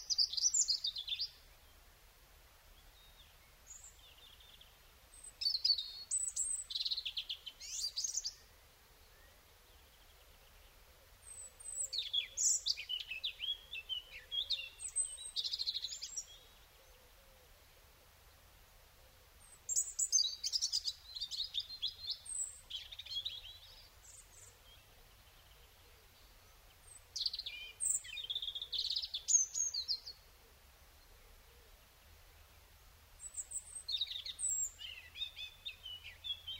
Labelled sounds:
European Robin (Erithacus rubecula)
- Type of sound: song